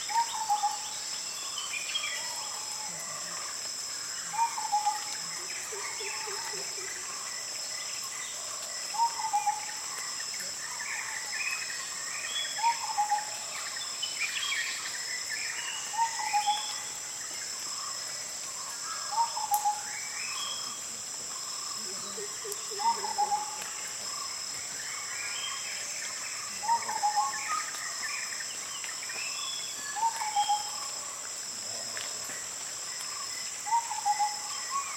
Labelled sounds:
Indian Scimitar Babbler (Pomatorhinus horsfieldii)
- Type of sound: duet